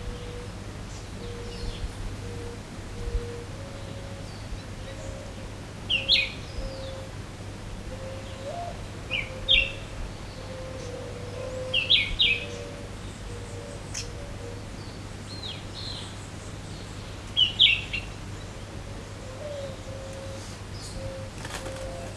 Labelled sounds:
Black-whiskered Vireo (Vireo altiloquus)
- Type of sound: song